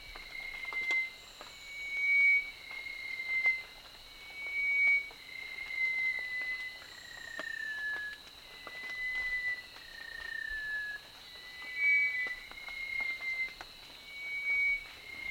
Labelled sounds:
Chestnut-breasted Wren (Cyphorhinus thoracicus)
- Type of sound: Dueto